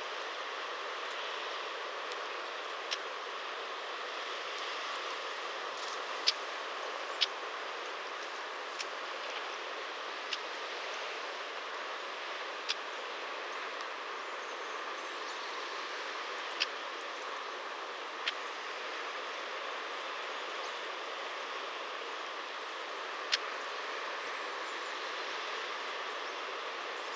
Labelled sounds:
Eurasian Reed Warbler (Acrocephalus scirpaceus)